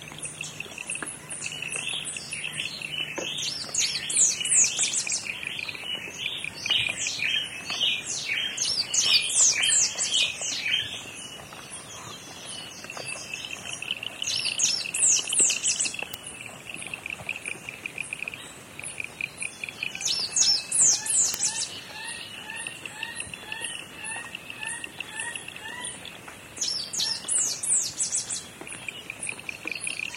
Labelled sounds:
Choco Brushfinch (Atlapetes crassus)
- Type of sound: song